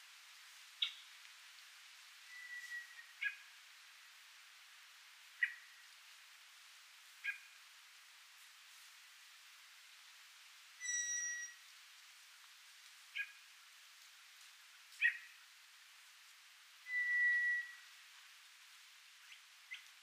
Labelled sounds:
Blue-crowned Chlorophonia (Chlorophonia occipitalis)
- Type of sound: call
- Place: Trailhead to El Triunfo above Finca Prusia, Chiapas, Mexico
- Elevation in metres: 1900
- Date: 2015-03-22 15:39
- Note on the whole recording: interval shortened at 1:12, after which more calls, but poorer quality, which was mediocre to start with